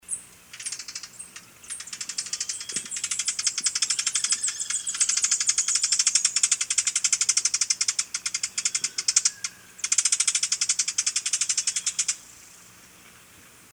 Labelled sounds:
Grey-breasted Wood Wren (Henicorhina leucophrys)
- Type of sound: alarm
- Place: Pichincha: Tandayapa ridge 3 km SSW Tandayapa, Ecuador
- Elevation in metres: 2200
- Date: 1993-09-16